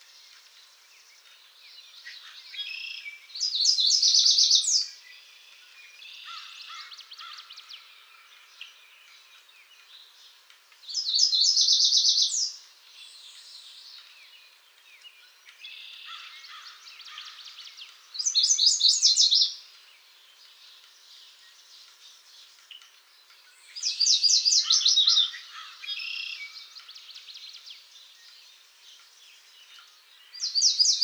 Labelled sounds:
American Yellow Warbler (Setophaga aestiva)
- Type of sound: song